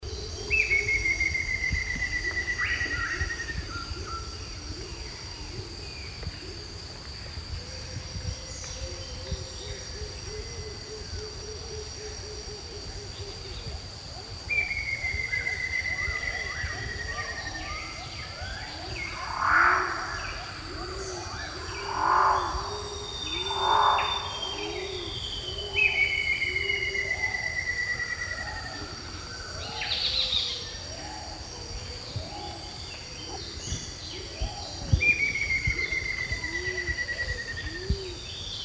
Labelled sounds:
Brown-headed Paradise Kingfisher (Tanysiptera danae)
- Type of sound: song
- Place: Varirata National Park, National Capital District, Papua New Guinea
- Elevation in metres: 750
- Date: 2006-12-23 07:10
- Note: Seen well. Ref.: NK (B 106-115)